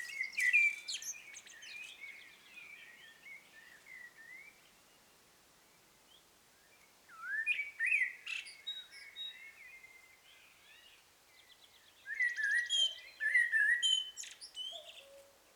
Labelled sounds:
Common Blackbird (Turdus merula)
- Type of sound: song